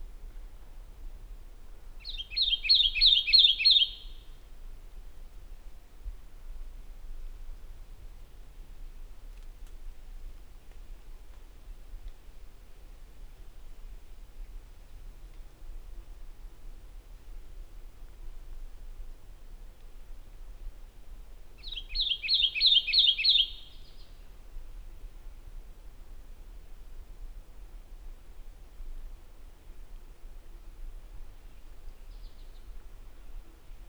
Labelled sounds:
Kentucky Warbler (Geothlypis formosa)
- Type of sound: song
- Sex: male
- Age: adult
- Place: Kinlock, Bankhead National Forest, Lawrence County, Alabama, United States
- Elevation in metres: 300
- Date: 2023-04-22 10:30
- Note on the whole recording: No modification. Male singing from roadside shrubbery in mixed forest